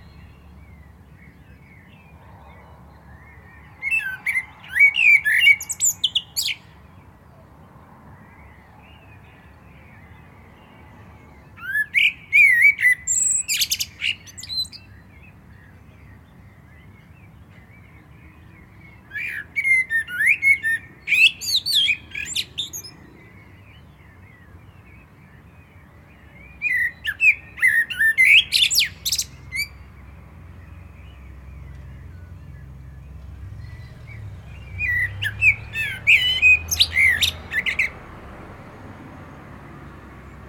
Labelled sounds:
Common Blackbird (Turdus merula)
- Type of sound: song